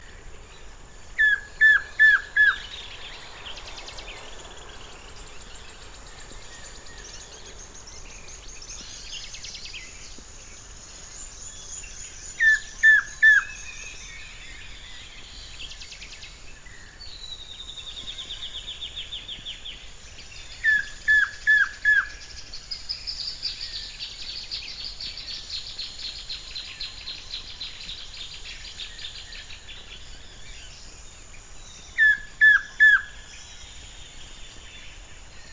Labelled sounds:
Collared Trogon (Trogon collaris)
- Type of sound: song
- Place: Canoabo area, Carabobo 200 -, Venezuela
- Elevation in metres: 300
- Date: 1997-12-23 08:00